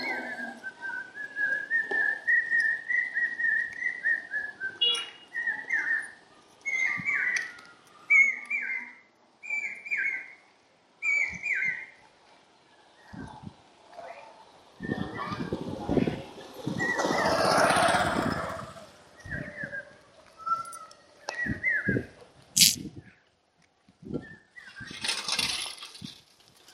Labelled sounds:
Common Hawk-Cuckoo (Hierococcyx varius)